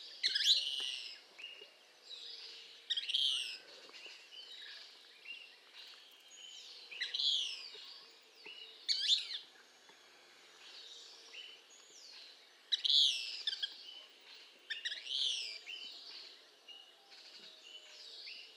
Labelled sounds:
Thick-billed Kingbird (Tyrannus crassirostris)